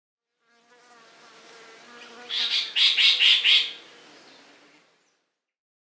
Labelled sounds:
Eastern Whipbird (Psophodes olivaceus)
- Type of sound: call
- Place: Barren Grounds, New South Wales, Australia
- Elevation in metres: 600
- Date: 2012-10-16 09:30